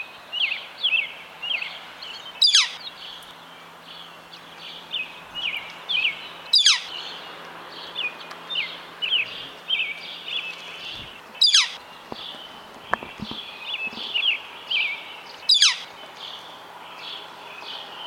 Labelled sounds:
Northern Flicker (Colaptes auratus)
- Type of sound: call